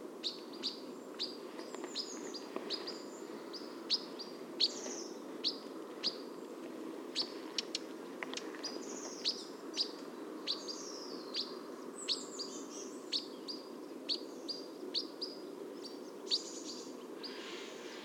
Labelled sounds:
European Pied Flycatcher (Ficedula hypoleuca)
- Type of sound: call